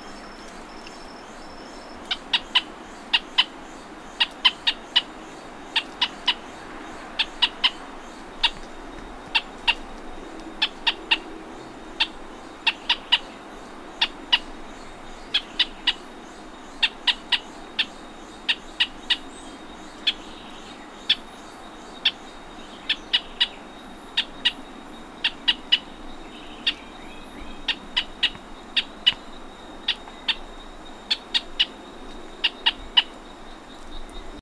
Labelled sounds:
Pinto's Spinetail (Synallaxis infuscata)
- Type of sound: canto